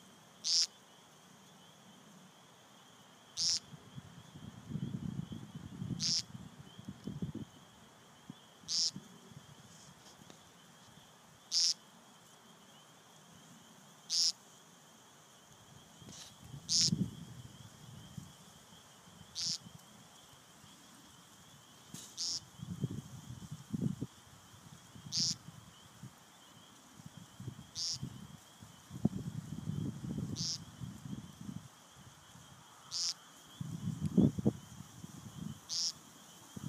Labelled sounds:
American Woodcock (Scolopax minor)
- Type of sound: call